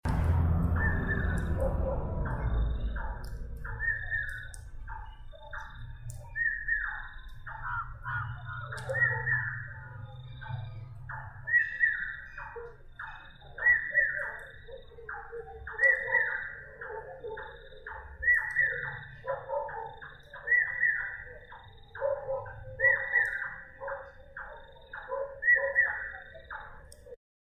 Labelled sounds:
Common Hawk-Cuckoo (Hierococcyx varius)
- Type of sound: call
- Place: Dehradun, Dehradun, Uttarakhand, India
- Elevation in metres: 600
- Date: 2013-03-07 06:00